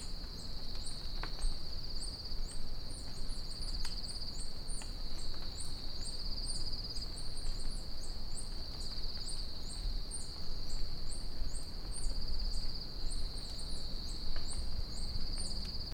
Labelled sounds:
Grey-chinned Hermit (Phaethornis griseogularis)
- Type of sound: song